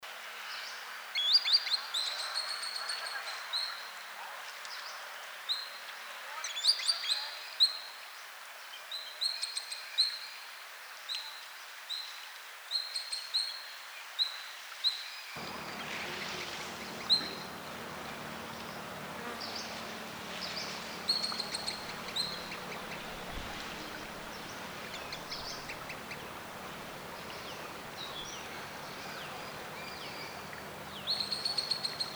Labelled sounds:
Green Sandpiper (Tringa ochropus)
- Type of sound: call, flight call
- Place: Melghat Tiger Reserve, Maharashtra, India
- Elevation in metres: 650
- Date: 2015-01-24 12:05